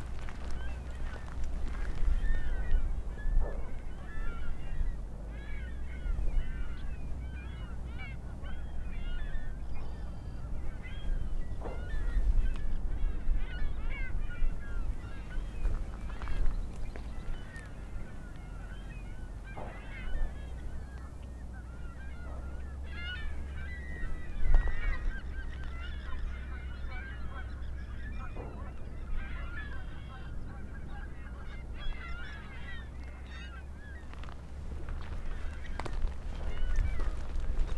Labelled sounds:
California Gull (Larus californicus)